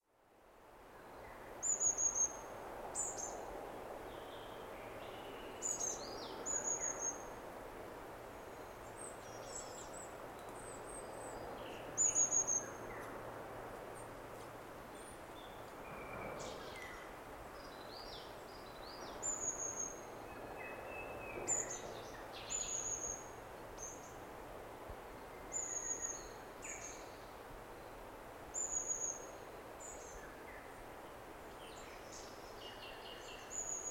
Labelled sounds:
Long-tailed Tit (Aegithalos caudatus)
- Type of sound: call
- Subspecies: caudatus
- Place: Ashen grove, Almaty province, Kazakhstan
- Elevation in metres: 700
- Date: 2017-06-28 07:00